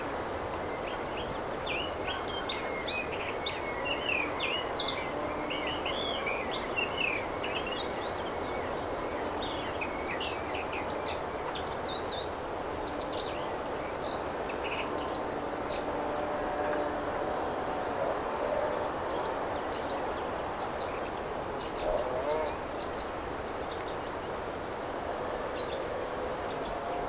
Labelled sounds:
Eurasian Blackcap (Sylvia atricapilla)
- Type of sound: song
- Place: Gedser, Kroghage, Denmark
- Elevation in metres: 1
- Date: 2014-04-27 09:33